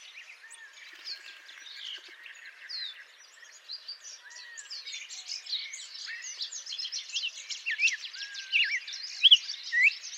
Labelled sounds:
Black-headed Grosbeak (Pheucticus melanocephalus)
- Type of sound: song